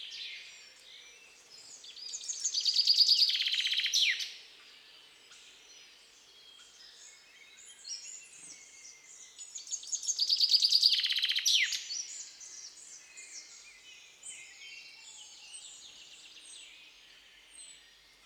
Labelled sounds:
Common Chaffinch (Fringilla coelebs)
- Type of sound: song